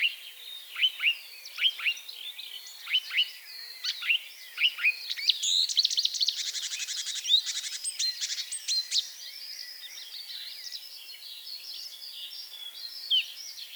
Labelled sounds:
Marsh Warbler (Acrocephalus palustris)